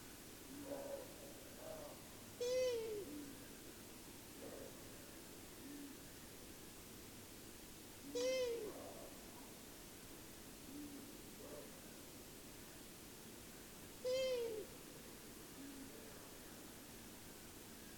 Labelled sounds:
Long-eared Owl (Asio otus)